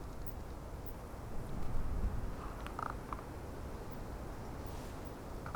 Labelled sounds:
Common Pipistrelle (Pipistrellus pipistrellus)
- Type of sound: social call
- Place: Arrondissement Mechelen (near Bornem), Antwerpen, Vlaams Gewest, Belgium
- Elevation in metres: 0
- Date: 2023-03-23 22:00
- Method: in the hand
- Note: Was recording a Bird that shut up as soon as i pressed record. Reviewing the recording at home, i saw that a bat flew by during recording. I think this is Eptesicus serotinus, bit in doubt with nyctalus noctula